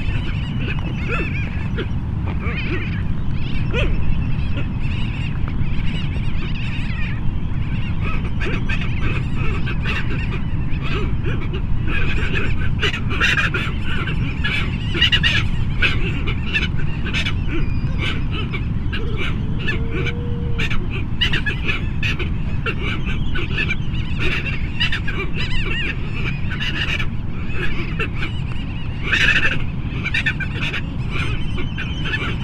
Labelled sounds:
Red-tailed Tropicbird (Phaethon rubricauda)
- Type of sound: call